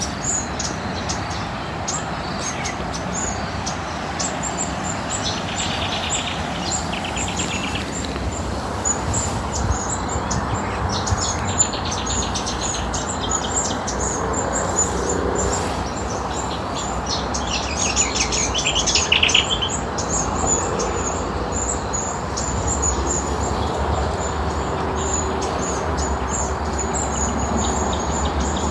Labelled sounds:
Red-browed Finch (Neochmia temporalis)
- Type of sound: call
- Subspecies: temporalis
- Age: juvenile
- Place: Nudgee Beach, Brisbane City, Queensland, Australia
- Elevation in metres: 0
- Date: 2020-06-16 10:35
- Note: immatures begging for food from adult